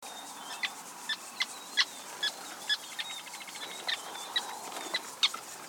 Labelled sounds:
Sociable Weaver (Philetairus socius)
- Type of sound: call
- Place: Benfontijn Gamereserve, Lejweleputswa, Free State, South Africa
- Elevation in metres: 1200
- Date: 2013-01-11